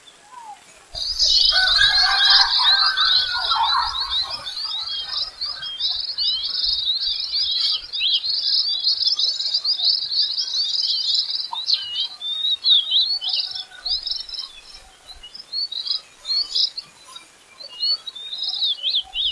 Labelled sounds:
White-rumped Munia (Lonchura striata)
- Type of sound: call, flight call
- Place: Kratie, Cambodia
- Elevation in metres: 10
- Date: 2015-02-10 09:00